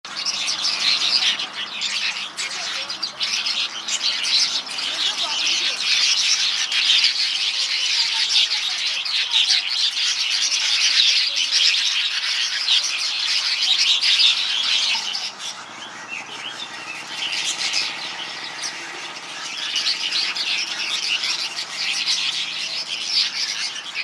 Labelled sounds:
Preuss's Cliff Swallow (Petrochelidon preussi)
- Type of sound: call
- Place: Atobiase, Ghana
- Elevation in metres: 100
- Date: 2016-04-13